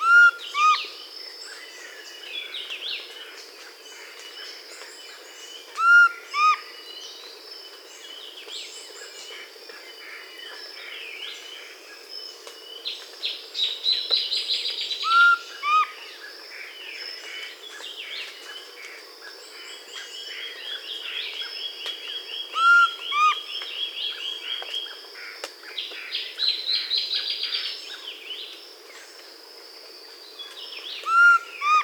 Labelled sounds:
Large-headed Flatbill (Ramphotrigon megacephalum)
- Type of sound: song